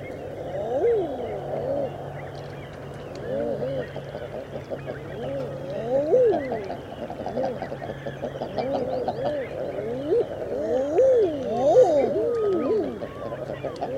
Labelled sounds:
Common Eider (Somateria mollissima)
- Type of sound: song